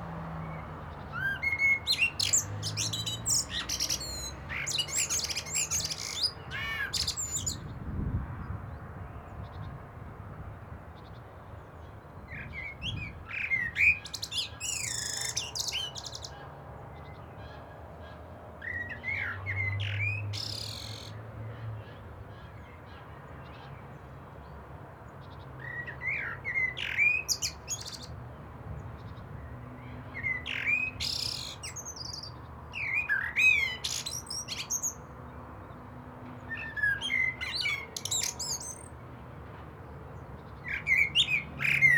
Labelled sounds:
Common Blackbird (Turdus merula)
- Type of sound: song